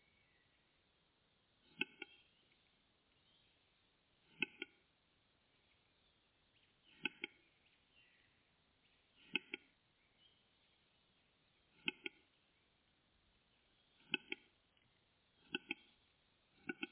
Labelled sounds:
Western Capercaillie (Tetrao urogallus)
- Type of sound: song